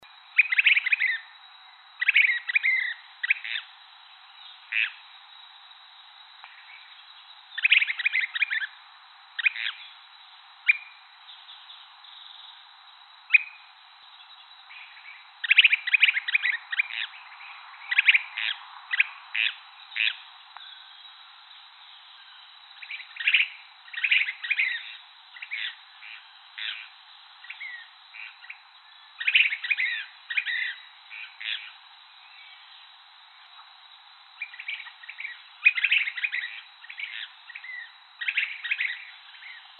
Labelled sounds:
Brown-crested Flycatcher (Myiarchus tyrannulus)
- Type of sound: call, song
- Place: Inhotim, Brumadinho, Minas Gerais State, Brazil
- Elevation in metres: 778
- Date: 2009-12-19 05:56